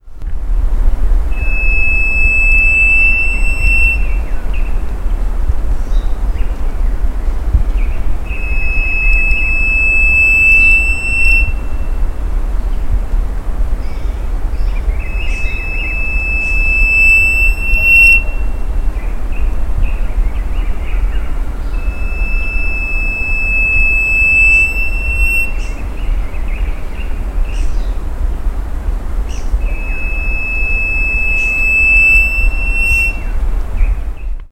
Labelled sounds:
Black-and-gold Cotinga (Lipaugus ater)
- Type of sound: song
- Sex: male
- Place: Delfim Moreira, MG, Brazil
- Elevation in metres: 1400
- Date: 2009-12-03 14:00